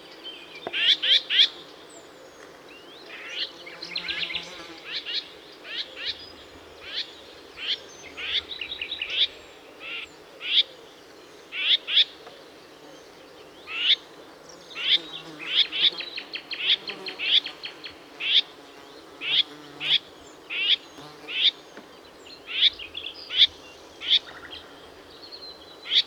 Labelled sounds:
Common Whitethroat (Curruca communis)